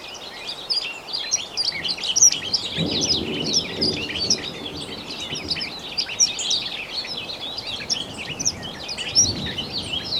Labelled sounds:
Rustic Bunting (Emberiza rustica)
- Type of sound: song